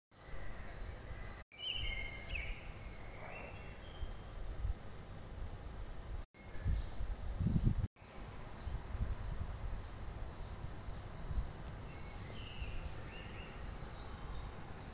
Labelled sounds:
Common Blackbird (Turdus merula)
- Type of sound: song
- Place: paris 75014, France
- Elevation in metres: 35
- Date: 2023-04-27 11:00